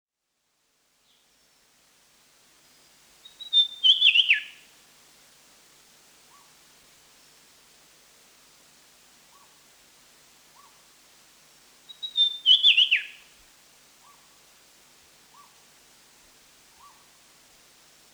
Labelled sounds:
Grey-bellied Tesia (Tesia cyaniventer)
- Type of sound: song
- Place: Mount Lang Bian, Vietnam
- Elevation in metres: 2000